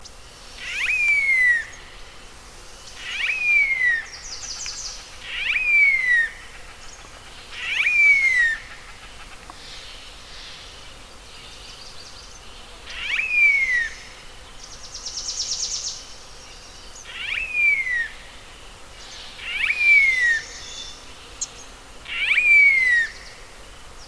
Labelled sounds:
Chestnut-sided Shrike-Vireo (Vireolanius melitophrys)
- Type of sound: song
- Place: Cerro San Felipe (La Cumbre), Oaxaca, Mexico
- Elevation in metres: 2600
- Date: 2001-03-11 09:30
- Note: ID certainty 100%. (Archiv. tape 121 side A track 41 seq. A)